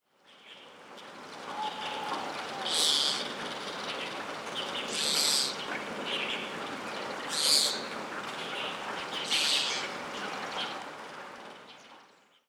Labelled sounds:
Red-billed Starling (Spodiopsar sericeus)
- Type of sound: call
- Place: Tianlin Community, Shanghai, China
- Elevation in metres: 10
- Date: 2023-03-17 10:16
- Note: unattended recording, urban habitat, heavy rain